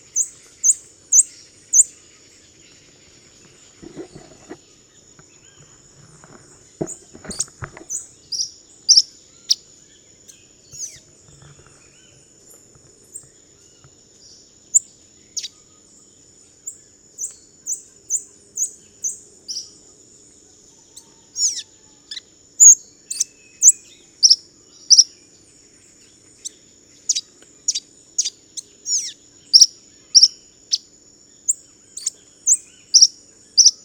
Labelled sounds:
Scaly-breasted Hummingbird (Phaeochroa cuvierii)
- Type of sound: song